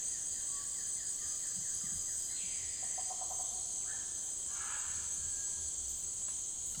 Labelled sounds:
Crimson-crested Woodpecker (Campephilus melanoleucos)
- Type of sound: alarm call, call
- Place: Fitzcarrald, Manú Province, Madre de Dios, Peru
- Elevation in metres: 340
- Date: 2017-10-26 17:00